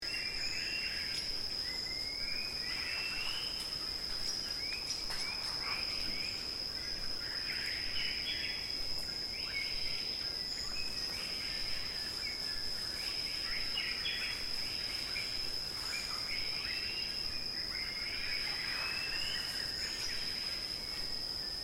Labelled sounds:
Fraser's Rufous Thrush (Stizorhina fraseri)
- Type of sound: song
- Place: Mbam et Djerem National Park, WCS research station for Chimpanzee studies, main camp, Cameroon
- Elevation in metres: 750
- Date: 2019-03-04 08:00
- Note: Male heard on the chorus near a forest gap, I heard another one, but deeper in the forest. I think that was abovegrown. Recording distance was 25 meters, this is the first cut